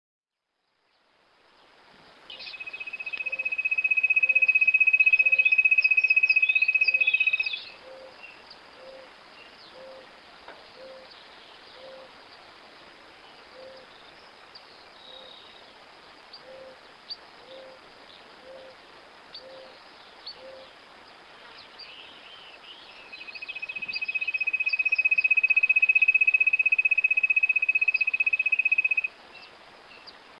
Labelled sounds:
Spotted Nothura (Nothura maculosa)
- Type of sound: song
- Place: Paiva Lake, Mariana MG, Brazil
- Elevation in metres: 730
- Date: 2008-01-19 9:42
- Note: A par